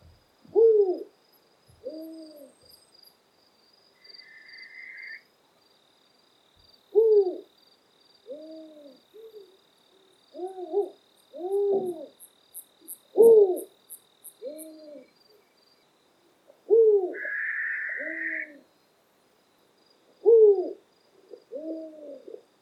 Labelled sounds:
Spotted Eagle-Owl (Bubo africanus)
- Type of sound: call
- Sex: female, male
- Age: adult
- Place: Aberdeen Plain (near Noagashoogte), Sarah Baartman District Municipality, Eastern Cape, South Africa
- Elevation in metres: 460
- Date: 2023-03-12 23:30
- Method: in the hand
- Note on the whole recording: In this recording the male and female Spotted Eagle-owls are calling and in between (3 times), a Western Barn Owl screeches. It was a calm, warm bright moonlit night